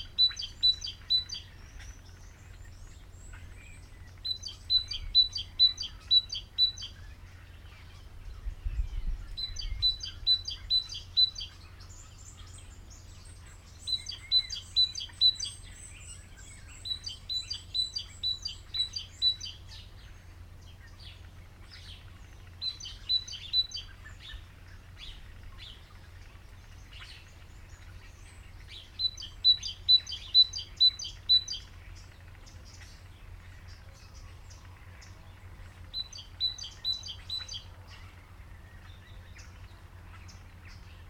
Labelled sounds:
Great Tit (Parus major)
- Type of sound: song